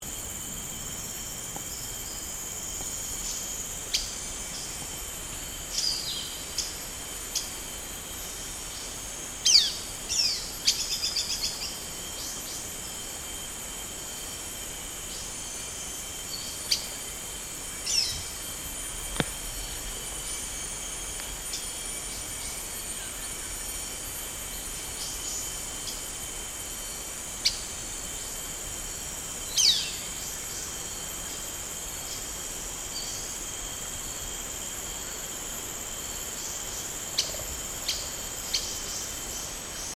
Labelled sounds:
Grey-and-buff Woodpecker (Hemicircus concretus)
- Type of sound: call
- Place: Johor, Panti Forest Reserve, Bunker Trail, Malaysia
- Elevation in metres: 30
- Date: 2019-12-22 13:30